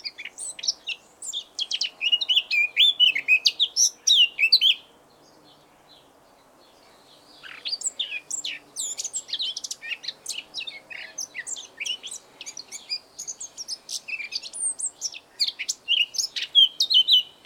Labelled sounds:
Eurasian Blackcap (Sylvia atricapilla)
- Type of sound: song